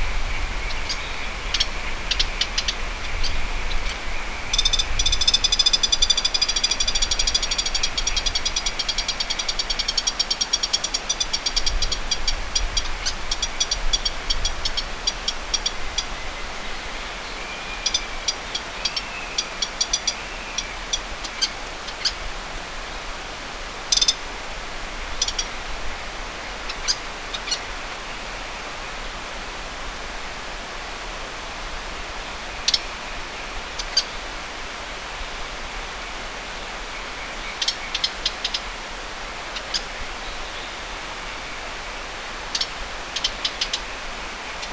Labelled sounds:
Malagasy Brush Warbler (Nesillas typica)